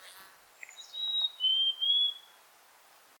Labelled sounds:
Mountain Chickadee (Poecile gambeli)
- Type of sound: song
- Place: Mt Pinos, Ventura County, California, United States
- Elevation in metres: 2700
- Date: 2017-05-19 10:00